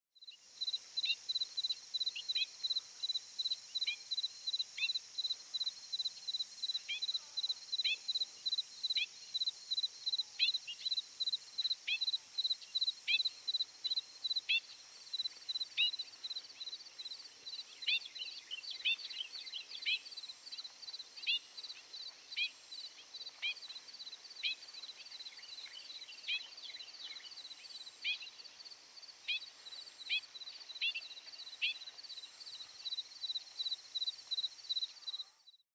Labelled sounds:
Bobolink (Dolichonyx oryzivorus)
- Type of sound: flight call
- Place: River Lakes Conservation Area near Viera, Brevard Co, Florida, United States
- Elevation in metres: 0
- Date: 2015-09-12 07:07
- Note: I saw one flying south with another heard in background, I saw and heard many migrating Bobolinks flying south during my visit ranch grasslands